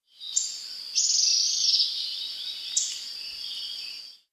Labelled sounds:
Ecuadorian Tyrannulet (Phylloscartes gualaquizae)
- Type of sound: song
- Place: Abra Patricia road, San Martín, Peru
- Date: 2007-12-31 09:30
- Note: ID certainty 100%. (Archiv. tape 524 side A track 15 seq. B)